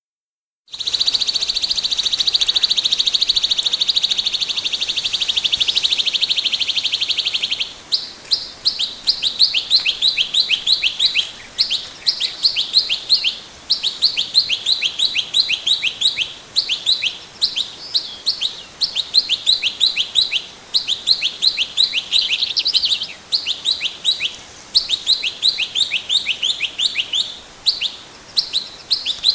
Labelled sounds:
Western Rock Nuthatch (Sitta neumayer)
- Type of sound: alarm call, call, song
- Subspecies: neumayer
- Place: Doğubeyazıt, Ağrı Province, Turkey
- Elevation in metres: 2000
- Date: 2013-06-22 05:30